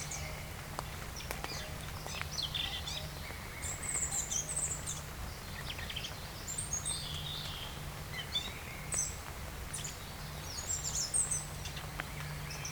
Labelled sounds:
Asian Brown Flycatcher (Muscicapa dauurica)